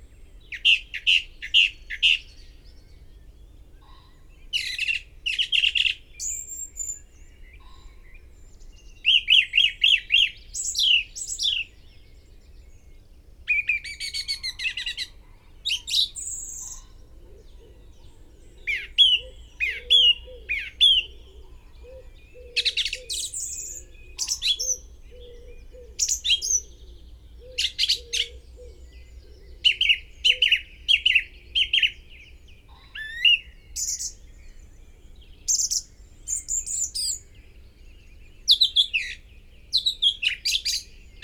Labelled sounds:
Song Thrush (Turdus philomelos)
- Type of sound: song